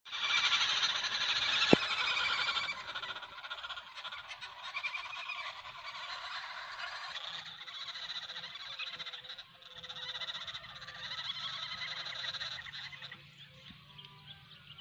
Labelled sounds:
Green Wood Hoopoe (Phoeniculus purpureus)
- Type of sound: call
- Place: Mandegee farm, oloitoktok, Kenya
- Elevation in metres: 1500
- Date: 2020-08-12 9:09
- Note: two different groups in territorial encounters